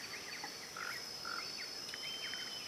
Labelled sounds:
Toco Toucan (Ramphastos toco)
- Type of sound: call
- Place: Condomínio Mansões do Araguaia - Nova Crixás, Goiás, Brazil
- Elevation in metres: 240
- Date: 2023-10-13 6:14